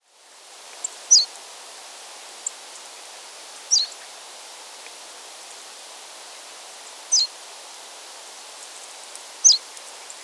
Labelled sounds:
Pallas's Reed Bunting (Emberiza pallasi)
- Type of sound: call
- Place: 大宁水库及其东部永定河废弃河道, Beijing, China
- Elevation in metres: 60
- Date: 2022-11-13 10:00